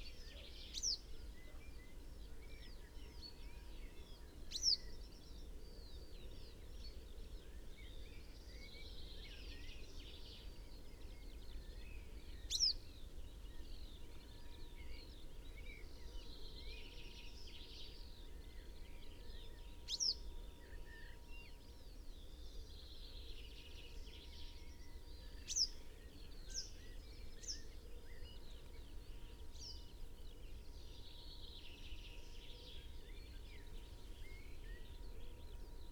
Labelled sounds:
Western Yellow Wagtail (Motacilla flava)